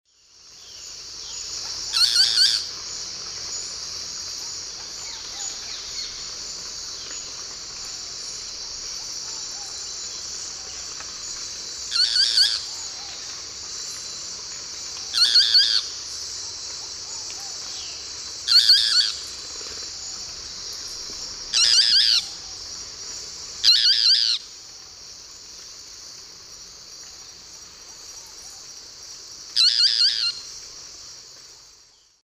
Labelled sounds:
Boat-billed Flycatcher (Megarynchus pitangua)
- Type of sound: song
- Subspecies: pitangua
- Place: Sucumbíos: 'Sacha Lodge', n bank Río Napo, Ecuador
- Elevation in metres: 220